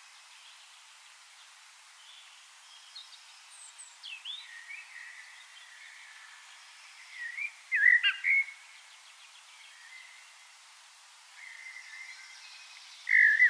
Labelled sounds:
Common Blackbird (Turdus merula)
- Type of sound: song